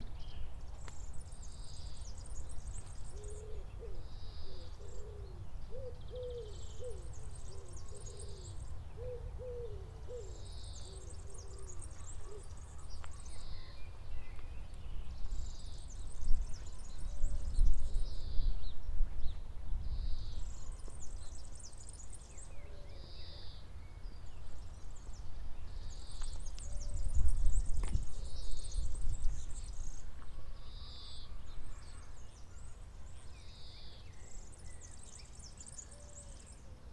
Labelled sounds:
European Serin (Serinus serinus)
- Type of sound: song
- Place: Tarragonès (near Cambrils), Tarragona, Catalunya, Spain
- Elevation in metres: 30
- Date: 2020-05-06 09:30